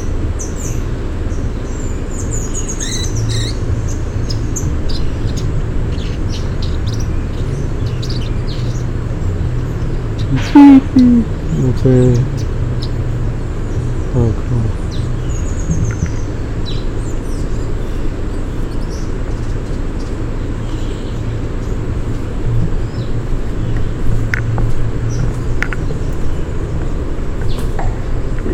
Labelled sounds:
Scaly-breasted Hummingbird (Phaeochroa cuvierii)
- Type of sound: song